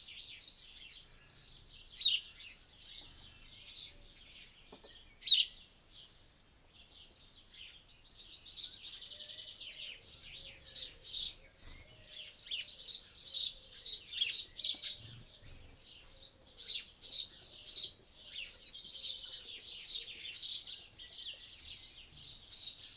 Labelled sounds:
House Sparrow (Passer domesticus)
- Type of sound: call